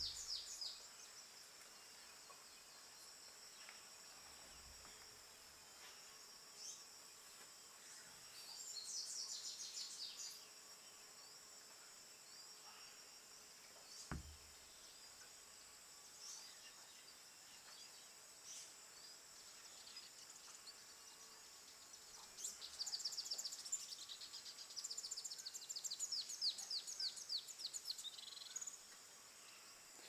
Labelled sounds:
Olive-bellied Sunbird (Cinnyris chloropygius)
- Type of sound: call, song
- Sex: male
- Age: adult
- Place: Lobeke National Park, Petite savanna, Cameroon
- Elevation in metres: 420
- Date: 2019-03-13 09:30
- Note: Same male as XC530220. Some minutes later